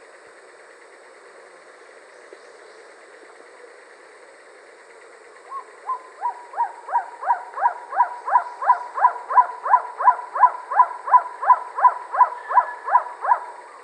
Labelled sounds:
Black-tailed Trogon (Trogon melanurus)
- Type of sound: song